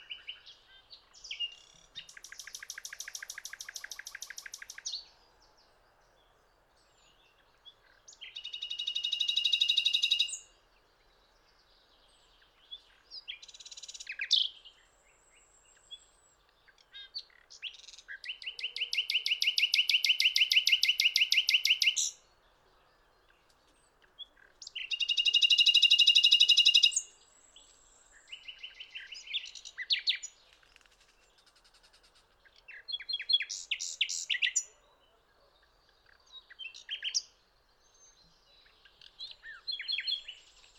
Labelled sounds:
Common Nightingale (Luscinia megarhynchos)
- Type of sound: song
- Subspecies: megarhynchos
- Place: Saint-Bauzille-de-Putois, Hérault, Occitanie, France
- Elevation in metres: 280
- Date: 2019-05-12 12:30
- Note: wildtronic mono amplified TAscam DR05